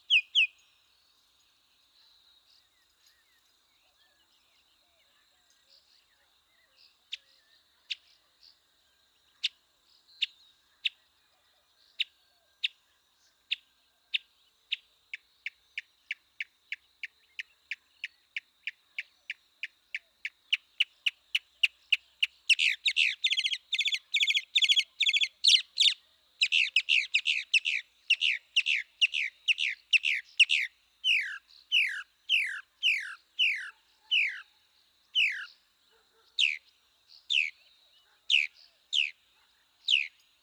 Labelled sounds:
Northern Mockingbird (Mimus polyglottos)